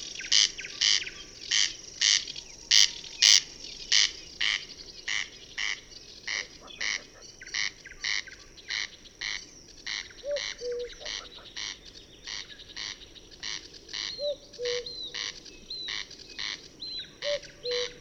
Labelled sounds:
Corn Crake (Crex crex)
- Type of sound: song